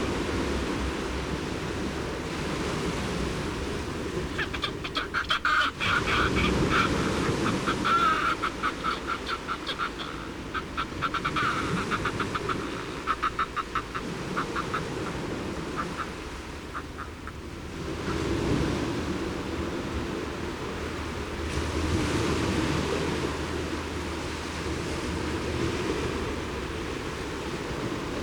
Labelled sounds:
Northern Fulmar (Fulmarus glacialis)
- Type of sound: call